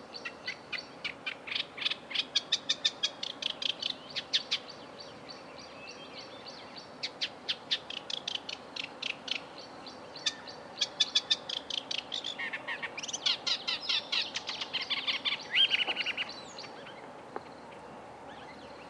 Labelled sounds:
African Reed Warbler (Acrocephalus baeticatus)
- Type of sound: song